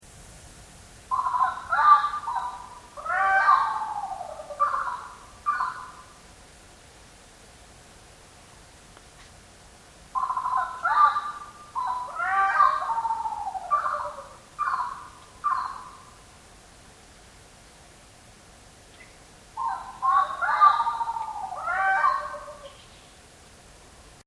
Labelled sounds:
Orange-footed Scrubfowl (Megapodius reinwardt)
- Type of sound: duet, song
- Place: West Alligator Head, Kakadu NP, NT, Australia
- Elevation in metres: 10
- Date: 1990-08-03 03:00
- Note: duet, pauses shortened